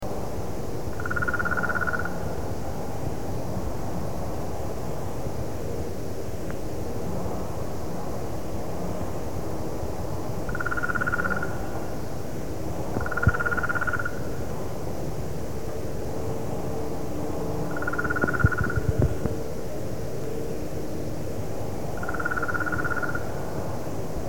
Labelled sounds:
Lesser Spotted Woodpecker (Dryobates minor)
- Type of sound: drumming
- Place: Takenetorp, Högboda, Värmland, Sweden
- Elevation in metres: 20
- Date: 1981-04-14 10:00